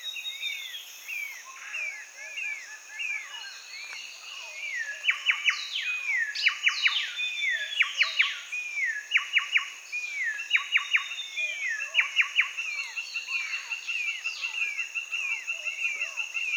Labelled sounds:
Ihering's Antwren (Myrmotherula iheringi)